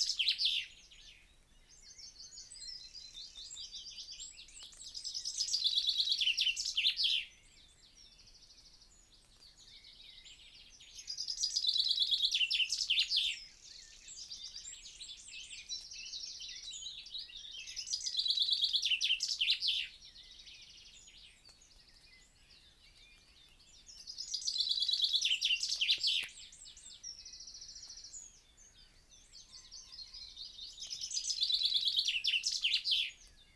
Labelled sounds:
Common Chaffinch (Fringilla coelebs)
- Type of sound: song